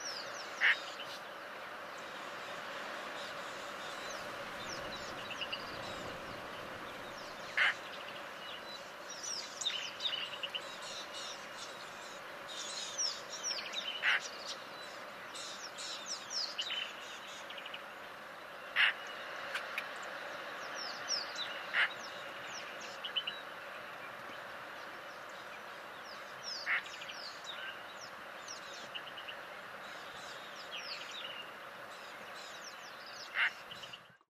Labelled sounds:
Lilac-breasted Roller (Coracias caudatus)
- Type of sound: call